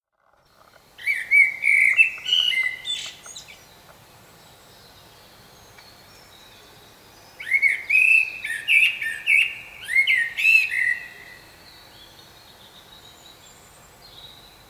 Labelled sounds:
Common Blackbird (Turdus merula)
- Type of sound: song
- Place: Sant'Egidio alla Vibrata, TE, Italy
- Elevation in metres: 240
- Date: 2017-02-28 06:30